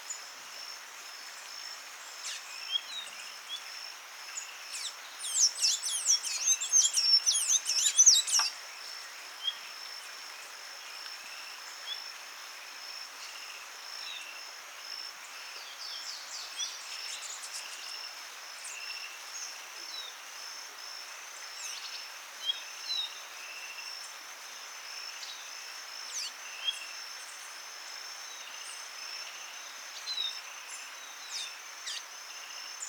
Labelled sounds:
Blue-grey Tanager (Thraupis episcopus)
- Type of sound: song